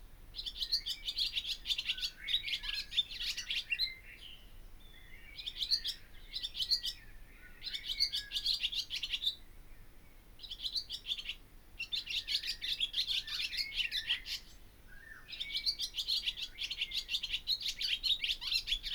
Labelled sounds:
Barn Swallow (Hirundo rustica)
- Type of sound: song
- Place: Ryedale District (near Helperthorpe), North Yorkshire, England, United Kingdom
- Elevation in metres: 80
- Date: 2017-06-15 03:50